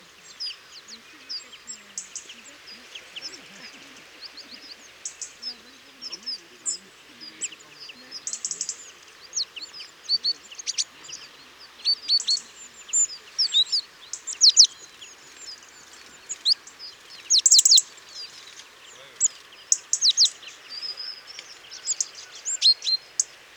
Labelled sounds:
Great Tit (Parus major)
- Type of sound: Bird in migration, flight call
- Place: Carolles, Manche, Normandie, France
- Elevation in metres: 40
- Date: 2021-10-23 09:00